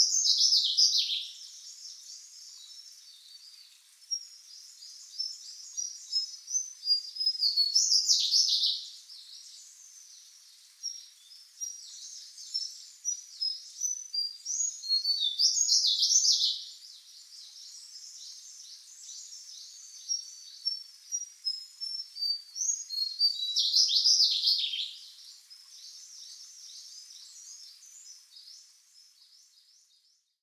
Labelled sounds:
Slaty-bellied Tesia (Tesia olivea)
- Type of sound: song